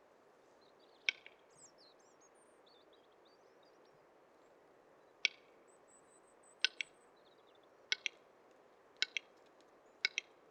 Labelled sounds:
Western Capercaillie (Tetrao urogallus)